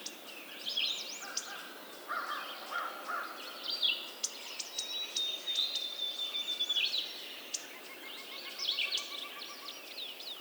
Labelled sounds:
Indigo Bunting (Passerina cyanea)
- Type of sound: call
- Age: adult
- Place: GWNF, Road 374, Shenandoah County, Virginia, United States
- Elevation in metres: 650
- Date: 2023-05-15 11:07